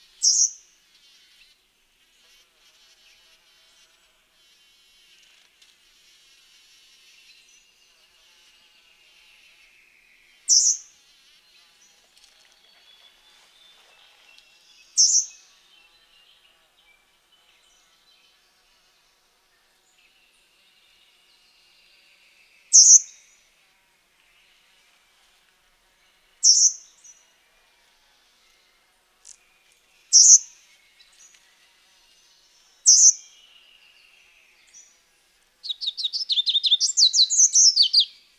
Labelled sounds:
Golden-browed Warbler (Basileuterus belli)